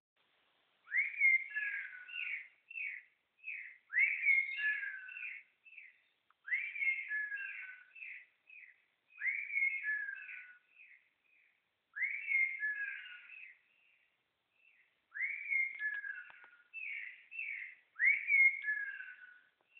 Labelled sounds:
Large Wren-Babbler (Turdinus macrodactylus)
- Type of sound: call, song
- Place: Ijen, East Java, Indonesia
- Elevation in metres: 1000
- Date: 2013-07-20 08:30
- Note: Bird seen briefly, in thick vegetation at eye level, in lower montane forest. Color of plumage to be a dark